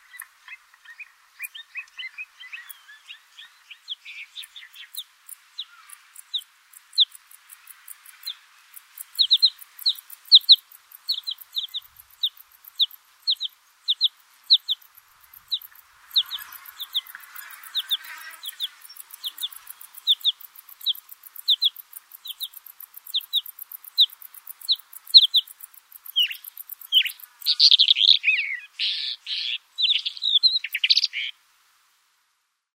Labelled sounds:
Isabelline Wheatear (Oenanthe isabellina)
- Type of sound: song